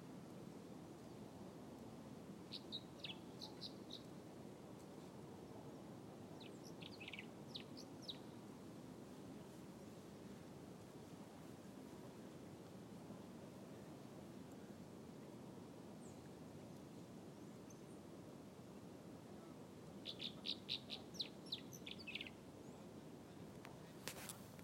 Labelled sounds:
Brown-chested Martin (Progne tapera)
- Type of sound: song